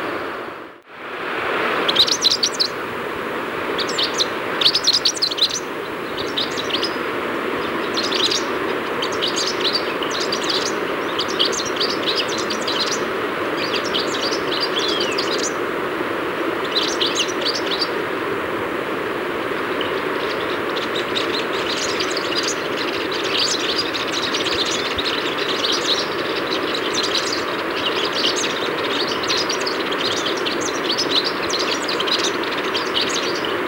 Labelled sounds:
Giant Conebill (Conirostrum binghami)
- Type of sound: song